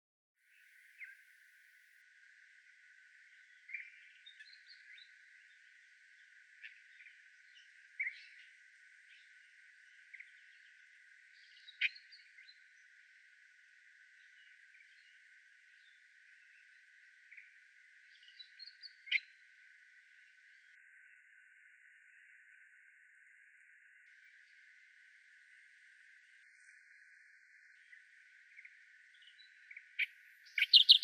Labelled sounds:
Australian Reed Warbler (Acrocephalus australis)
- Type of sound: call
- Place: Lake Monger, Town of Cambridge, Western Australia, Australia
- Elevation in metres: 10
- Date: 2020-12-21 16:30